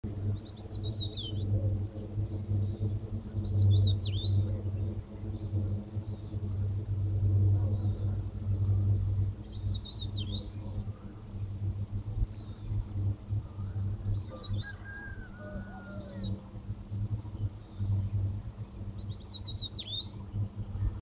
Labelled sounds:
Aberrant Bush Warbler (Horornis flavolivaceus)
- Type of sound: song
- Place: Shanti Stupa, Pokhara, Nepal
- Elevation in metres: 1200
- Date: 2017-04-10 06:18